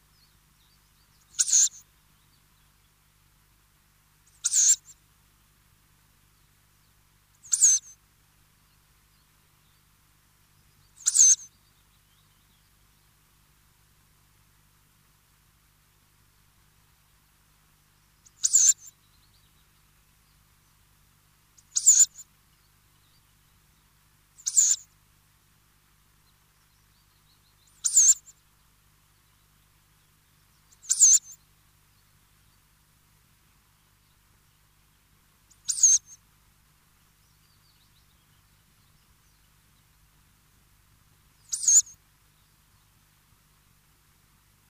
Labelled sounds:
Tawny Owl (Strix aluco)
- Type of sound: nestlings